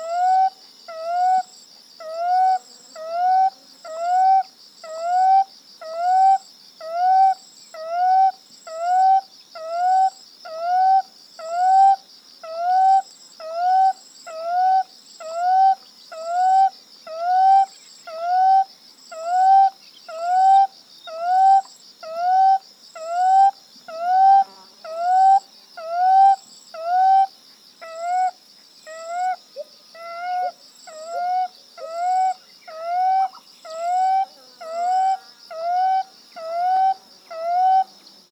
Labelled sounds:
Red-chested Flufftail (Sarothrura rufa)
- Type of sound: call